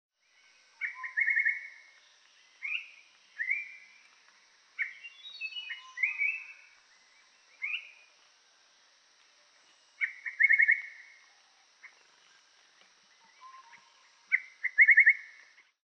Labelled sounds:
Yellow-browed Bulbul (Acritillas indica)